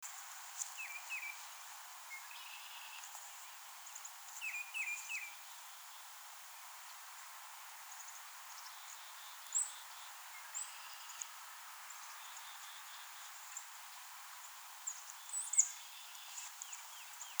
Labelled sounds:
Tufted Titmouse (Baeolophus bicolor)
- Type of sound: song
- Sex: male
- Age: adult
- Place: Grand River Fen Preserve, Liberty Township, Jackson County, Michigan, United States
- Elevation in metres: 320
- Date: 2024-03-13 16:12
- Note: Recorded with Samsung Galaxy S20 phone using the Merlin app; edited and amplified with Audacity